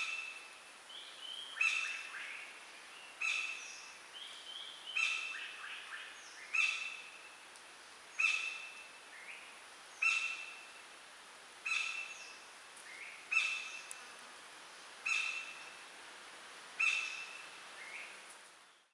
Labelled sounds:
White-bellied Woodpecker (Dryocopus javensis)
- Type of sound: call